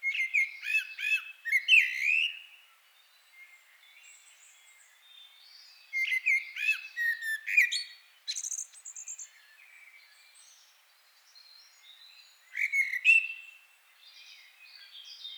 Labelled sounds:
Common Blackbird (Turdus merula)
- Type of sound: song